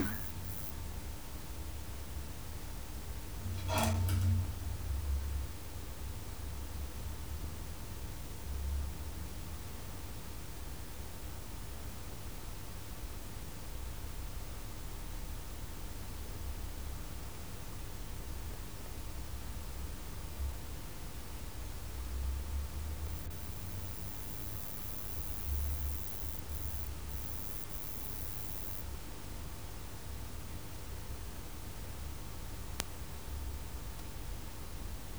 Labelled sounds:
Whitish Meadow Katydid (Conocephalus albescens)
- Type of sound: calling song
- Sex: male
- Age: adult
- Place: New South Wales, Sydney, Australia
- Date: 1983-01-17
- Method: studio recording
- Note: Filename: coal8201_125.wav; light: position-detection lamp?; recorder: Racal; microphone: B&K 1/2 (oder 1/4?); tape no.: R82-5; Tier in Drosophila-Glas singend